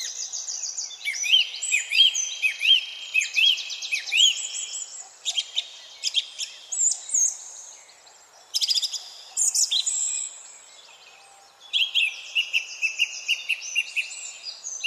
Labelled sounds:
Song Thrush (Turdus philomelos)
- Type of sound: song